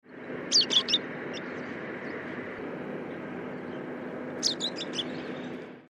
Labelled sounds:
Berthelot's Pipit (Anthus berthelotii)
- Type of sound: call
- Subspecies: berthelotii
- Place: Ponta do Rosto, Madeira, Portugal
- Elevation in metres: 30
- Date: 2011-09-01 09:56